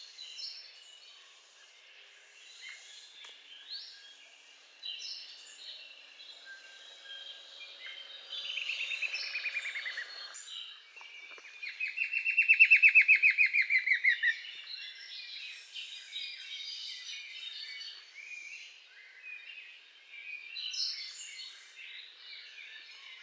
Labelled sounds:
Ivory-billed Woodcreeper (Xiphorhynchus flavigaster)
- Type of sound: song